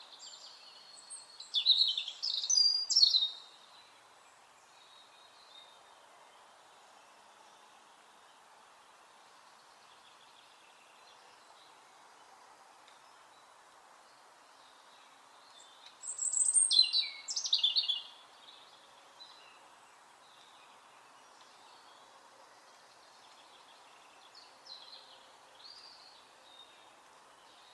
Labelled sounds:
European Robin (Erithacus rubecula)
- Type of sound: song